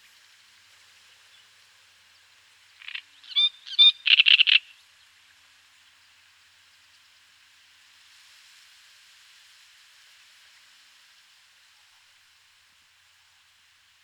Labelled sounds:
Great Reed Warbler (Acrocephalus arundinaceus)
- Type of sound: song